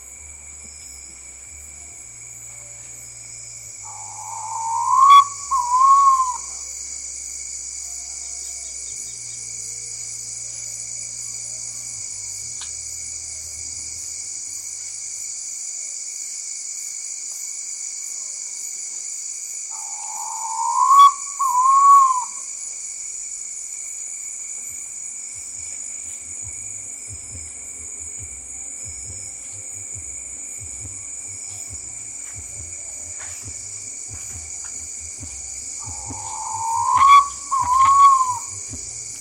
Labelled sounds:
North Moluccan Pitta (Erythropitta rufiventris)
- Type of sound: song